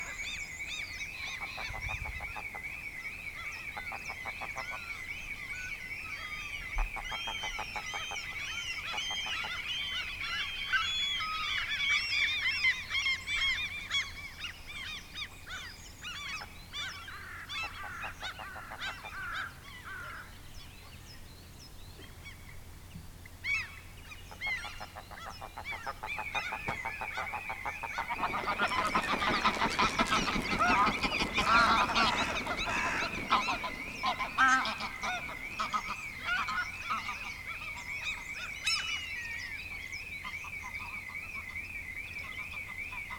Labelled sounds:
Greylag Goose (Anser anser)
- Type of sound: call
- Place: Tobermory, Argyll and Bute, United Kingdom
- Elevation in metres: 0
- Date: 2015-04-17 06:45
- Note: Greylag goose calls ... not filtered ... open lavaliers on T bar ... time edited from longer recording ... and a car alarm